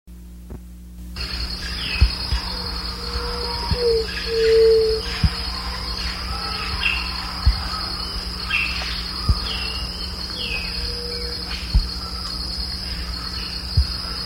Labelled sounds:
White-tipped Dove (Leptotila verreauxi)
- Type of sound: song
- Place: Santa Isabel Road, near Jaguar Ecological Reserve, MT, Brazil
- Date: 2002-06-06 6:43